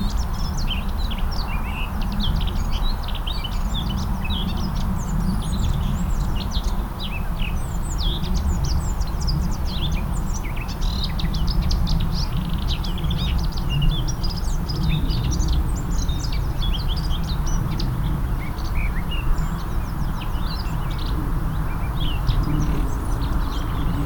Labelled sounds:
Garden Warbler (Sylvia borin)
- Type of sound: song